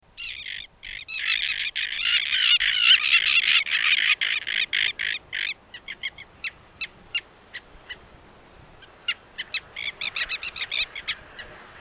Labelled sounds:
South American Tern (Sterna hirundinacea)
- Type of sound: call
- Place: Bahia Inutil, San Clemente, XII Region, Chile
- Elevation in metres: 0
- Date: 2012-11-12 15:00
- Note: natural vocalizations; calls from a group of four or so birds interacting in the air, just inshore from the Strait of Magellan